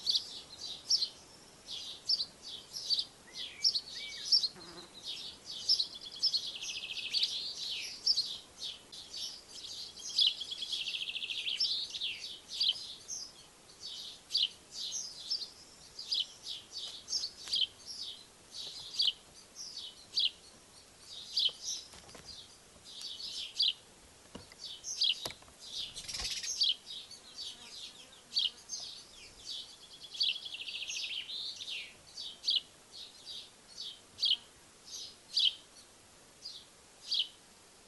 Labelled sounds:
House Sparrow (Passer domesticus)